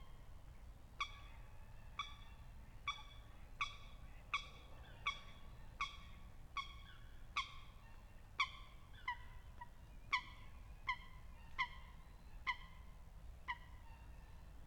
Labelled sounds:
Eurasian Coot (Fulica atra)
- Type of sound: call
- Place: Hensies, Hainaut, Wallonie, Belgium
- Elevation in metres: 20
- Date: 2020-05-08 05:00
- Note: HP Filter 750Hz, -6dB. EM172 + H5